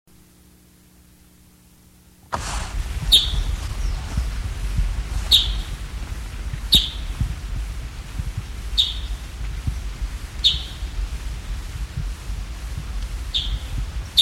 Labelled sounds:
Chalk-browed Mockingbird (Mimus saturninus)
- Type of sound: call
- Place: Hyacinth Cliffs, Piaui, Brazil
- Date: 2001-06-20 8:47
- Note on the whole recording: loud notes